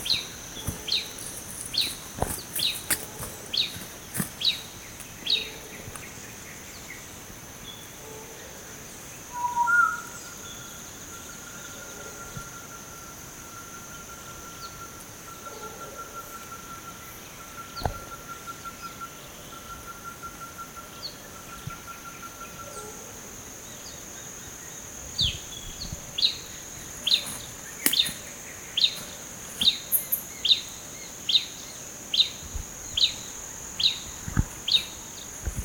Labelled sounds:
Least Honeyguide (Indicator exilis)
- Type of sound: song
- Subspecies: pachyrhynchus
- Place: Semuliki Forest NP, Uganda
- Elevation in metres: 700
- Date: 2023-07-04 12:30